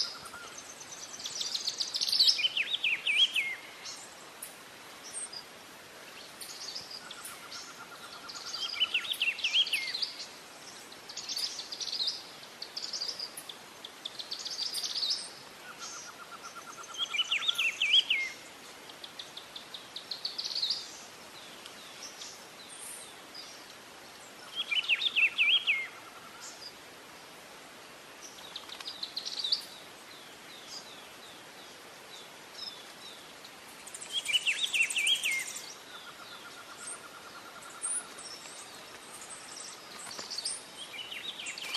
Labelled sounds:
Rufous-browed Peppershrike (Cyclarhis gujanensis)
- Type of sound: song